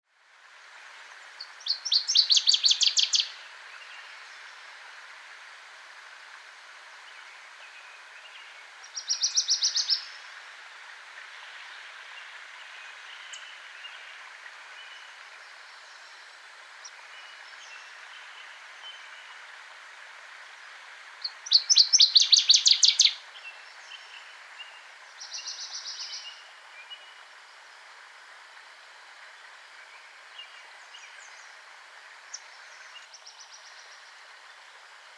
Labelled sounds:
Northern Waterthrush (Parkesia noveboracensis)
- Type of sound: song
- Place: Forêt Montmorency, La Côte-de-Beaupré, Québec, Canada
- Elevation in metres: 650
- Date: 2016-06-11 07:09
- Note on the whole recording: Habitat: wet shrubland, mature mixed forest